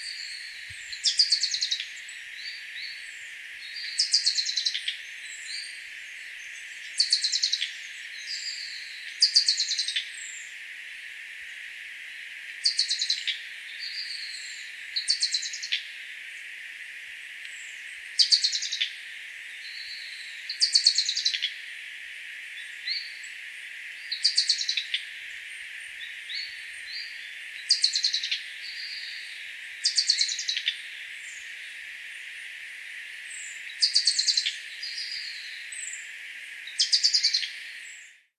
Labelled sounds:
Marcapata Spinetail (Cranioleuca marcapatae)